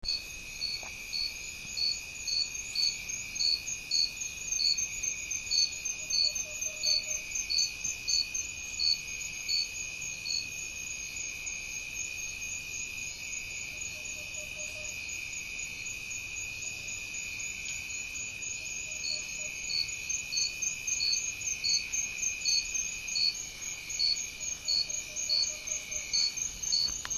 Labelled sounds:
Whiskered Screech Owl (Megascops trichopsis)
- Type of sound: call
- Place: El Ocotal, Yuscarán, El Paraiso, Honduras
- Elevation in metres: 1100
- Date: 2014-05-18 18:47
- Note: This clip was recorded immediately after the previous one. The number of notes and the volume of the call began to decrease before they stopped altogether